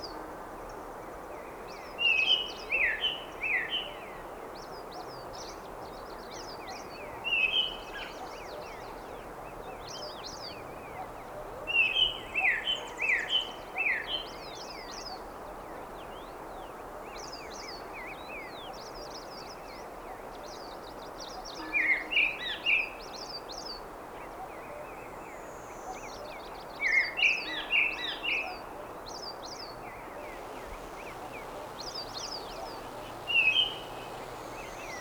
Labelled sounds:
Kessler's Thrush (Turdus kessleri)
- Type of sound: song